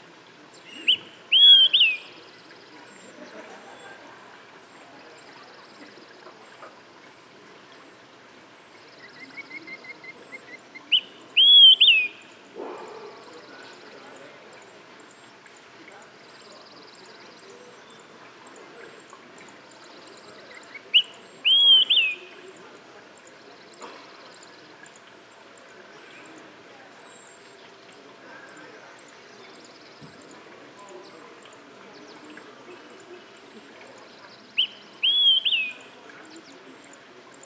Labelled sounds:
Olive-sided Flycatcher (Contopus cooperi)
- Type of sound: song